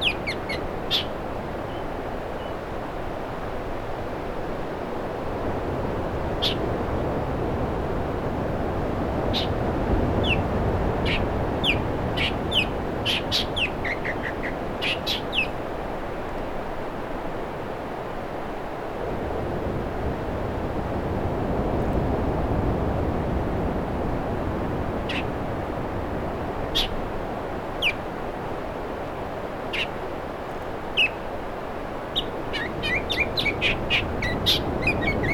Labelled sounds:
Cook Reed Warbler (Acrocephalus kerearako)
- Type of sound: song